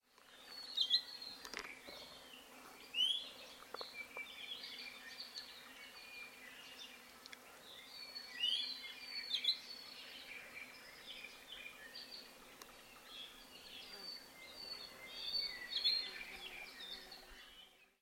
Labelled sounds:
Hawaii Akepa (Loxops coccineus)
- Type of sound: call
- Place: Kipuka Ahiu, Powerline Road, Station 26-1, Hawaii County, Hawaii, United States
- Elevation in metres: 1800
- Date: 2010-02-15 11:53